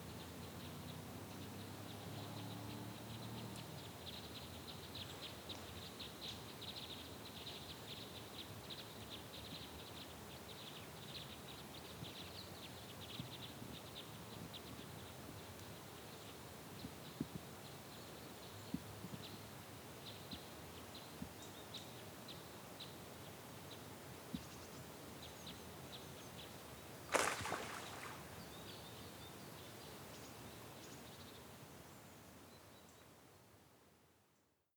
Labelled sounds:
Red Crossbill (Loxia curvirostra)
- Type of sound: flight call
- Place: Naturpark Stromberg-Heuchelberg, Baden-Württemberg, Germany
- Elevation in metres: 360
- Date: 2017-07-14 18:53
- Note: Type D flight call. 14 Crossbills in flight over pond and mixed forest, 1 fish jumping. High-pass filter 75 Hz 48 dB, 400 Hz 6 dB